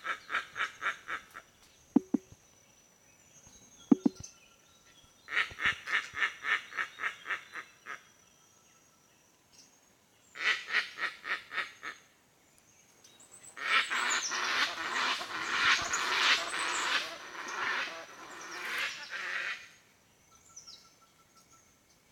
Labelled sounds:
White-thighed Hornbill (Bycanistes albotibialis)
- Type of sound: call